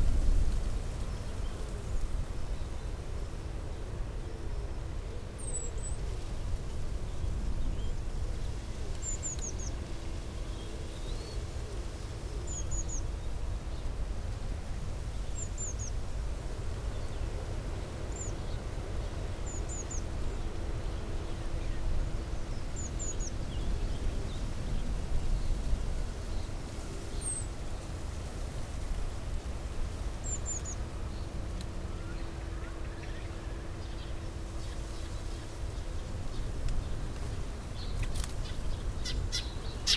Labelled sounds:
Eurasian Blue Tit (Cyanistes caeruleus)
- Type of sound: call